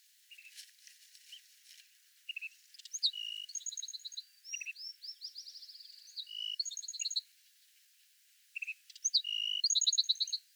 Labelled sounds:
Black-chinned Sparrow (Spizella atrogularis)
- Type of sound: song